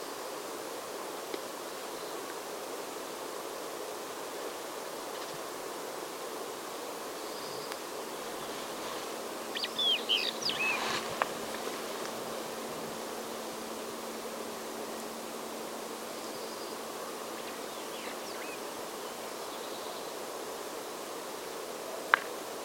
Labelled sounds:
Wallcreeper (Tichodroma muraria)